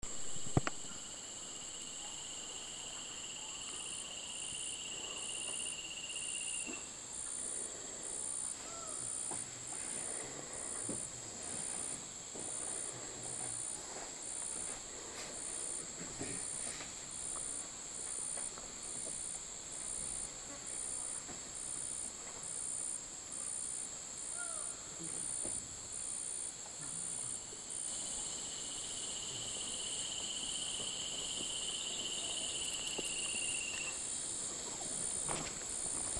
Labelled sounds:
Little Bronze Cuckoo (Chrysococcyx minutillus)
- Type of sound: song
- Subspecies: poecilurus
- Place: Kwatu Lodge, Ketu River (Elevala River tributary), Western Province, Papua New Guinea
- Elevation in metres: 40
- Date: 2013-08-03 13:00